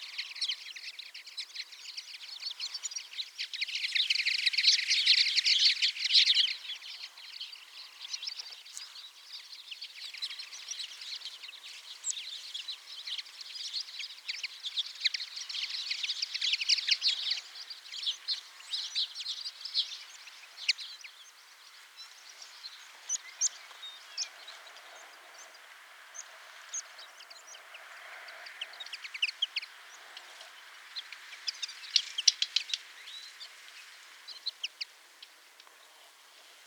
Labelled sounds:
Common Linnet (Linaria cannabina)